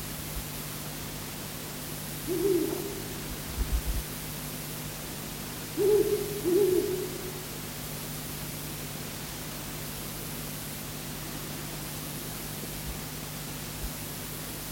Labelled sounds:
Pere David's Owl (Strix davidi)
- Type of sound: song